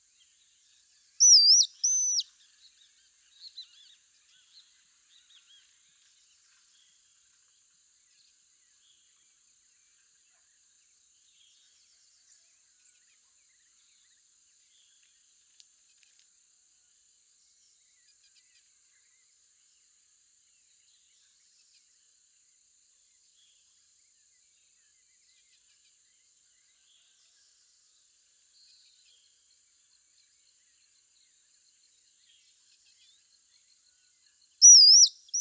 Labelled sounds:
Greenish Elaenia (Myiopagis viridicata)
- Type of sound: song
- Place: San Pablo Etla, San Pablo Etla, Oaxaca, Mexico
- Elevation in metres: 1700
- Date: 2021-05-11 08:00